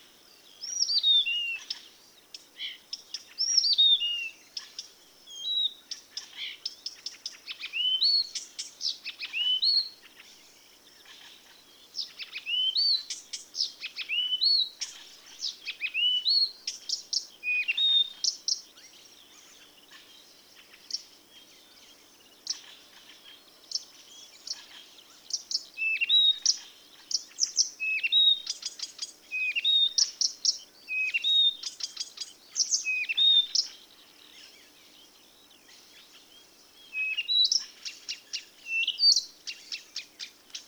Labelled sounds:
Blyth's Reed Warbler (Acrocephalus dumetorum)